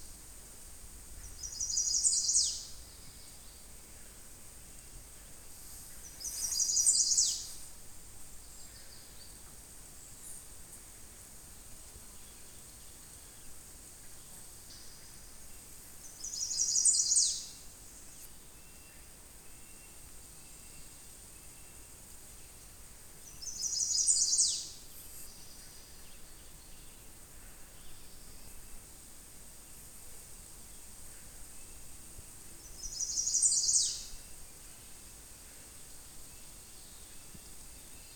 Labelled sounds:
Chestnut-sided Warbler (Setophaga pensylvanica)
- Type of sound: song